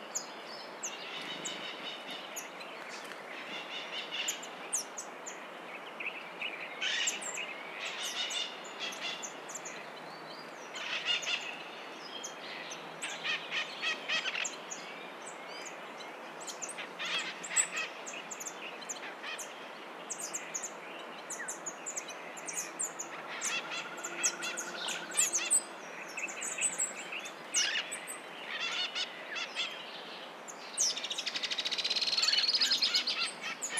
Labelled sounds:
Brassy-breasted Tanager (Tangara desmaresti)